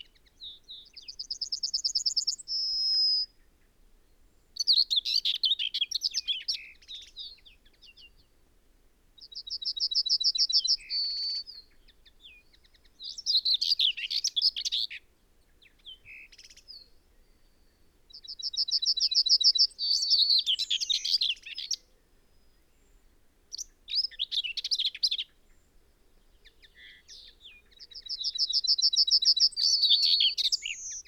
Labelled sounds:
Common Whitethroat (Curruca communis)
- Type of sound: song